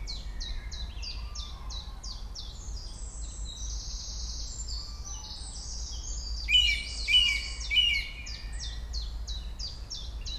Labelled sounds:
Song Thrush (Turdus philomelos)
- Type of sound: song